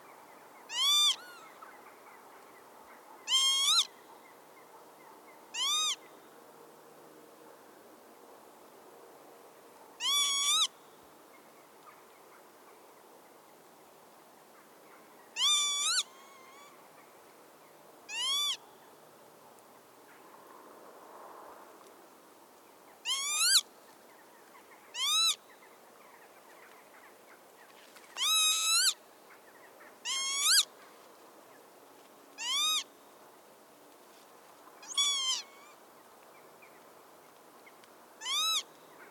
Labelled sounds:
Northern Lapwing (Vanellus vanellus)
- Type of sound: flight call, song
- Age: adult
- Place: Arrondissement de Mons (near Hensies), Hainaut, Wallonia, Belgium
- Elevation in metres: 20
- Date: 2021-06-06 22:45
- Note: Adult calling-singing in flight near the nest. Mixpre 3 + ME66. Not edited